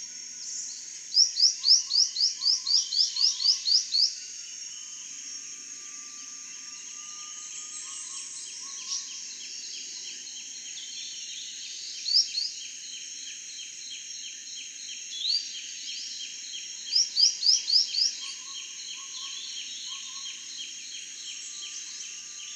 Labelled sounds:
Olive-backed Sunbird (Cinnyris jugularis)
- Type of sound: song